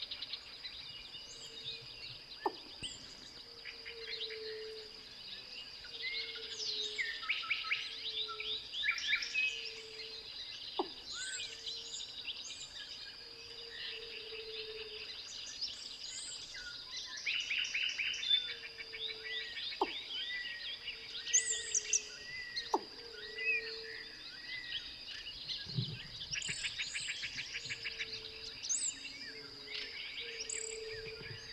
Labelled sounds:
Lesser Roadrunner (Geococcyx velox)
- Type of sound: call